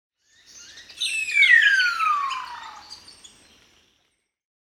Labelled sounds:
Satin Bowerbird (Ptilonorhynchus violaceus)
- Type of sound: call, descending whistle
- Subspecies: violaceus
- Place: Barren Grounds, New South Wales, Australia
- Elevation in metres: 600
- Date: 2012-10-16 09:30